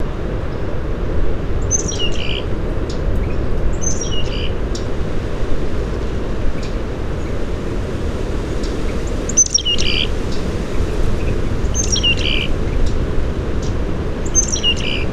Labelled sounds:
Carolina Chickadee (Poecile carolinensis)
- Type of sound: call, Gargle calls
- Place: Wacissa River Headwaters State Park, Jefferson County, Florida, United States
- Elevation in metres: 10
- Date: 2024-01-13 08:30